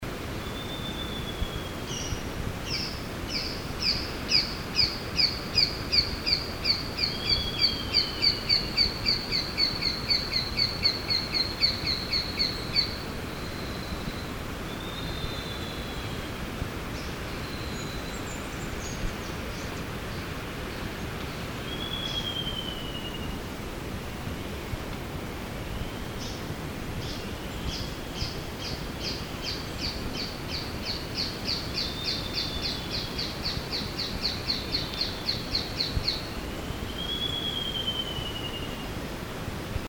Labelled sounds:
Spillmann's Tapaculo (Scytalopus spillmanni)
- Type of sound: song, female advertising song
- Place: Napo: pass of Cord. de los Guacamayos, Ecuador
- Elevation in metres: 2300
- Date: 1991-09-04 07:20